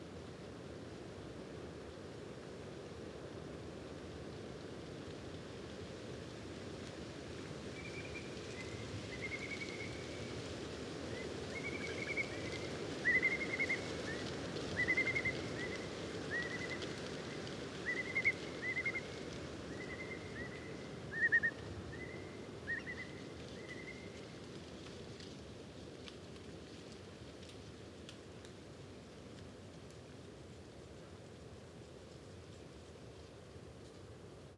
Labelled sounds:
Eurasian Whimbrel (Numenius phaeopus)
- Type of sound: nocturnal flight call